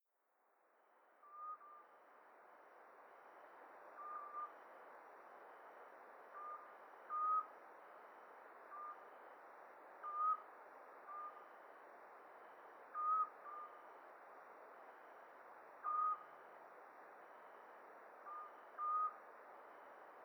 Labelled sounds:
Eurasian Scops Owl (Otus scops)
- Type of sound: song
- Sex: female, male
- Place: Achaia, Western Greece, Peloponnisos Dytiki Ellada ke Ionio, Greece
- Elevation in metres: 0
- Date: 2017-08-06 04:32
- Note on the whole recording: duet of a pair